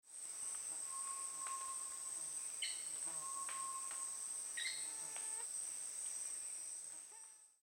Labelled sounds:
White-throated Tinamou (Tinamus guttatus)
- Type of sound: song
- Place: Tupana lodge, Amazonas, Brazil
- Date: 2009-07-13